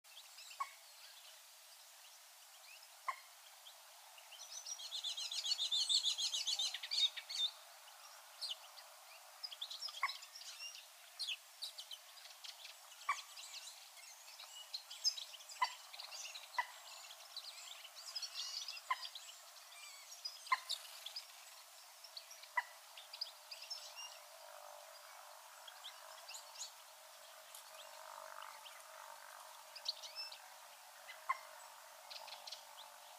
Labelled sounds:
Redwing (Turdus iliacus)
- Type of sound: call, subsong
- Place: charca de las doblas, sanlúcar la mayor, sevilla, andalucía, Spain
- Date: 2015-12-12
- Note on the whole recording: Songscape de zorzal alirrojo. Parte 3 de 4. Este invierno ha habido una irrupción de estas aves y se pueden oír y ver en mayor número de lo habitual. Esta charca es irrigada por el río Guadiamar que hace tiempo quedó contaminado por por el vertido de la presa de desechos de la mina de Aznalcóllar. Se hizo una restauración ambiental y se plantaron árboles y arbustos autóptonos formando un corredor verde que es actualmente una pieza de gran valor ecológico. La amplia charca de las doblas está rodeada por un gran cinturón de tarays, álamos y demás vegetación autóptona